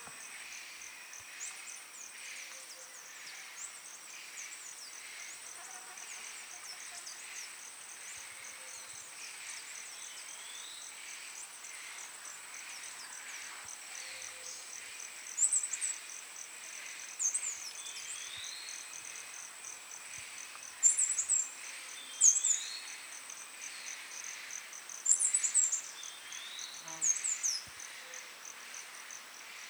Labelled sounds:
Pale-tailed Barbthroat (Threnetes leucurus)